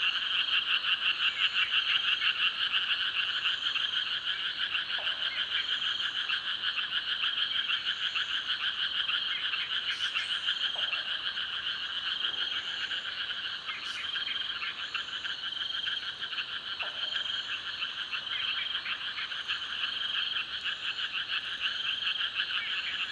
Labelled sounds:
Broad-palmed Frog (Litoria latopalmata)
- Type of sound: advertisement call